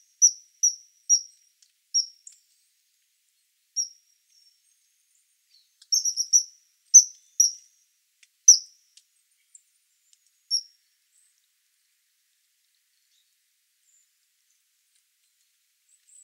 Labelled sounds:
Common Kingfisher (Alcedo atthis)
- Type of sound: call